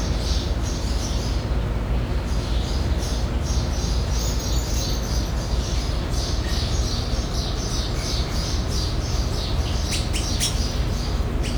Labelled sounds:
Palmchat (Dulus dominicus)
- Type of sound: call